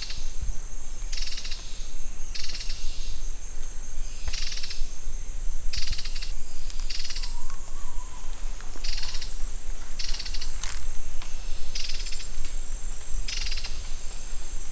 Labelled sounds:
White-breasted Wood Wren (Henicorhina leucosticta)
- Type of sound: song